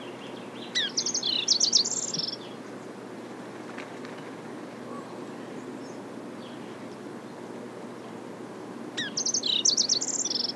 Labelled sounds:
Rufous-crowned Sparrow (Aimophila ruficeps)
- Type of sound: song
- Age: adult
- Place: East Loma Alta Drive, Altadena, Los Angeles County, California, United States
- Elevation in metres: 460
- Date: 2020-06-05 17:32
- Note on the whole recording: Songs recorded in a small patch of chaparral in an area surrounded by houses. Equipment: Sony PCM-M10, Sennheiser ME62, and a Telinga 22 inch parabola hand-held